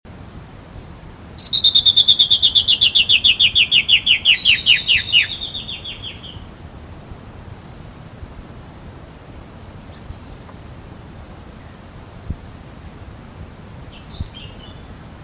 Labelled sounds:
White-bellied Antbird (Myrmeciza longipes)
- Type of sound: pair singing
- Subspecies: longipes
- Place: Guayabital, 1.7 km SE San José de los Altos, Miranda, Venezuela
- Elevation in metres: 863
- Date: 1985-01-06 11:00
- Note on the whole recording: Intervals shortened; original length of recording 1' 50"